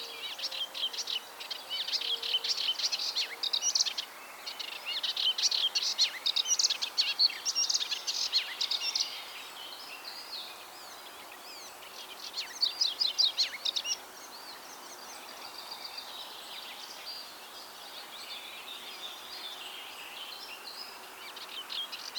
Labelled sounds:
Melodious Warbler (Hippolais polyglotta)
- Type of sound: song
- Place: Brecht, Antwerpen, Vlaanderen, Belgium
- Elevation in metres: 20
- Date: 2018-05-27 00:00